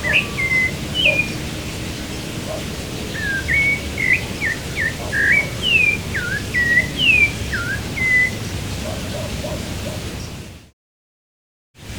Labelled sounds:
Rufous-bellied Thrush (Turdus rufiventris)
- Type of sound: song